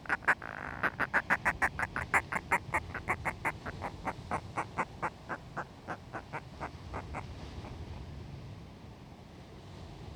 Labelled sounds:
Northern Fulmar (Fulmarus glacialis)
- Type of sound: call